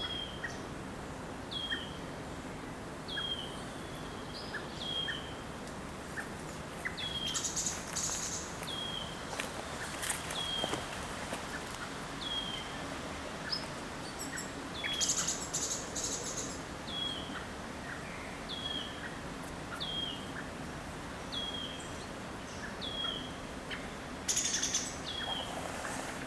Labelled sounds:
Song Thrush (Turdus philomelos)
- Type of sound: alarm call